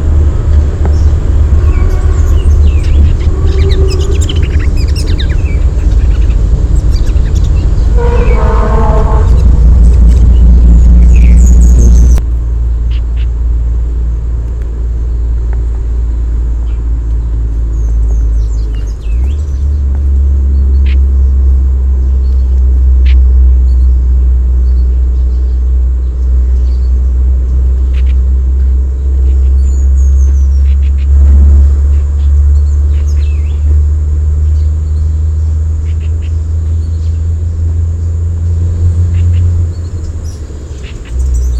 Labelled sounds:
House Wren (Troglodytes aedon)
- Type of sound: song